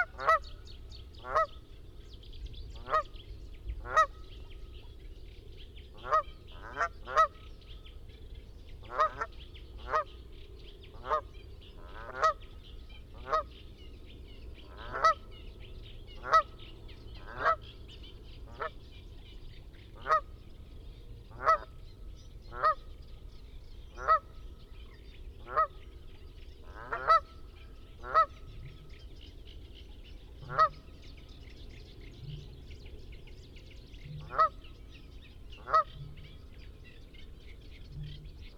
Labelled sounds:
Cetti's Warbler (Cettia cetti)
- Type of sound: song